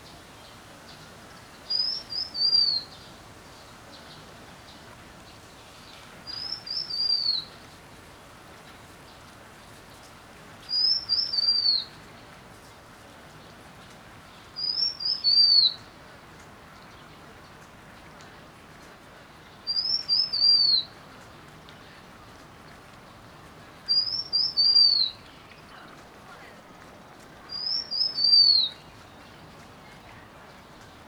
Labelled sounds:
Blue-winged Minla (Actinodura cyanouroptera)
- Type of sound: song